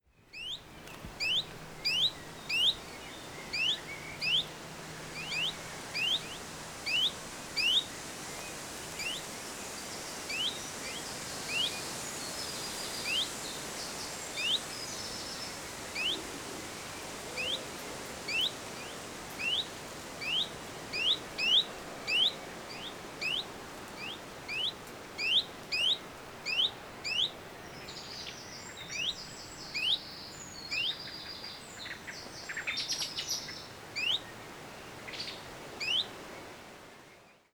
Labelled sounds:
Common Chiffchaff (Phylloscopus collybita)
- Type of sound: alarm call
- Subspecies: collybita
- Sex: female, male
- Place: Rochefort-Samson, Drôme, Rhône-Alpes, France
- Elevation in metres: 400
- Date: 2015-06-18 20:30
- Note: A pair alarming close to their nest (along a hiking trail in a box tree grove)